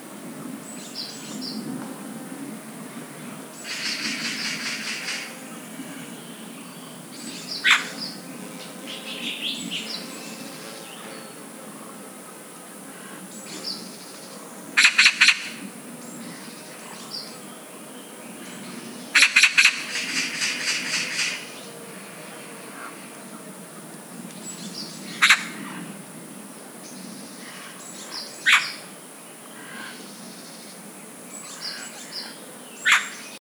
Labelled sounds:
Oriental Magpie (Pica serica)
- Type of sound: call